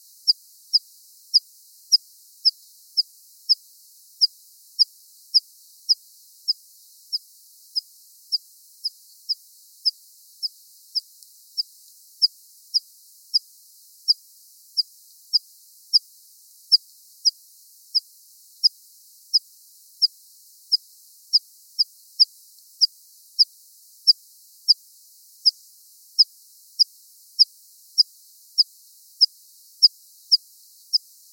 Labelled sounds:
Water Pipit (Anthus spinoletta)
- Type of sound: alarm call
- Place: Ortegal (near Cariño), La Coruña, Galicia, Spain
- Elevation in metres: 480
- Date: 2015-06-26 18:00